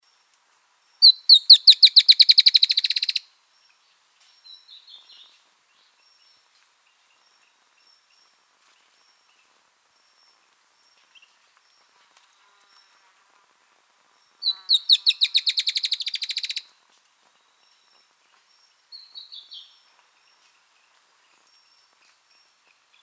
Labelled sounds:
Dusky-tailed Antbird (Drymophila malura)
- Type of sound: song
- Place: Parque Estadual Intervales, SP, Brazil
- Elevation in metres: 850
- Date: 2005-05-20 09:00